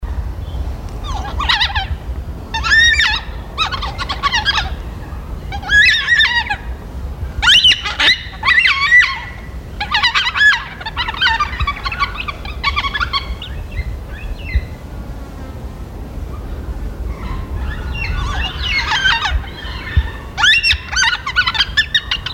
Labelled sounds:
Carnaby's Black Cockatoo (Zanda latirostris)
- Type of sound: call
- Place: Collie Burn, Shire of Collie, Western Australia, Australia
- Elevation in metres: 200
- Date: 1997-09-20 09:30